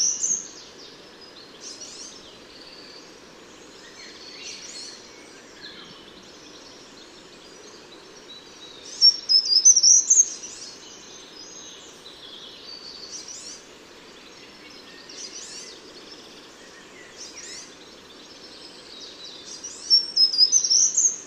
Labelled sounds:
Short-toed Treecreeper (Certhia brachydactyla)
- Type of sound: song